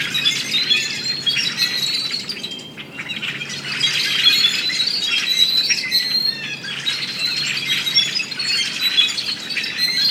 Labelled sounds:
Rusty Blackbird (Euphagus carolinus)